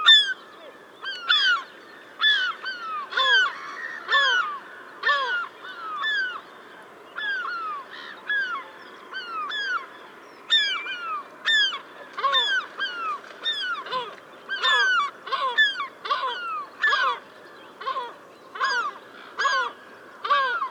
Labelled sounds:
European Herring Gull (Larus argentatus)
- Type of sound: call